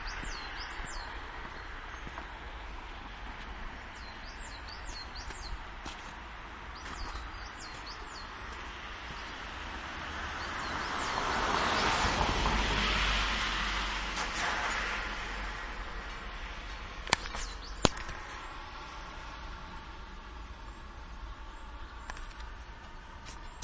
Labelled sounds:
Coal Tit (Periparus ater)
- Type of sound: song
- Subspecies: ater
- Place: Gmina Kęty (near Kęty), Powiat oświęcimski, Małopolskie, Poland
- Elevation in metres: 280
- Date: 2021-02-19 13:03